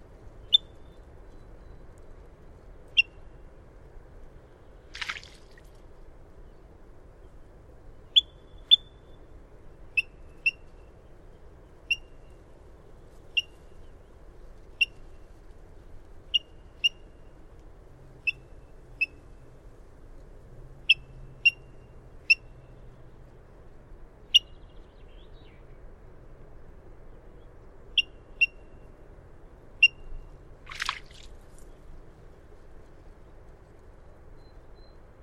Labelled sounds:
Little Grebe (Tachybaptus ruficollis)